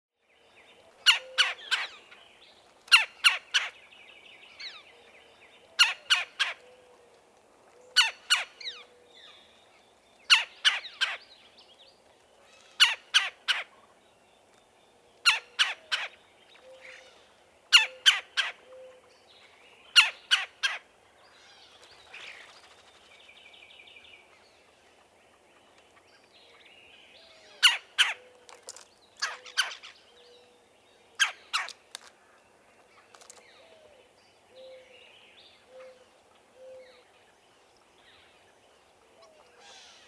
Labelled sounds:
Red-bellied Woodpecker (Melanerpes carolinus)
- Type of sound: call
- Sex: male
- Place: Tosohatchee Wildlife Management Area, Orange County, Florida, United States
- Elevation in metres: 10
- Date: 2014-03-14 08:27
- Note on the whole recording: male at first hidden in hole and then called from entrance of hole in dead pine